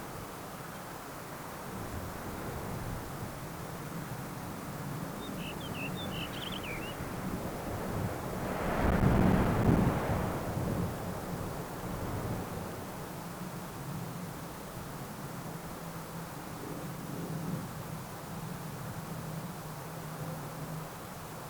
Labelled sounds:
Common Rock Thrush (Monticola saxatilis)
- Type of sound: song